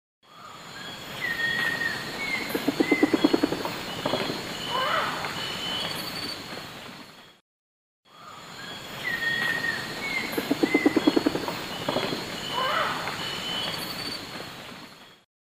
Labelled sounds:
Baudo Guan (Penelope ortoni)
- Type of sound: call
- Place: Esmeraldas: Playa de Oro, foothill zone ca. 7 km E of village, Río Santiago, Ecuador
- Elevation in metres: 200
- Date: 1998-01-14
- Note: Moore et al. 2013: Bird Sounds of Ecuador DVD 2 birds at dawn. Looped once and interval between rattle and calls greatly shortened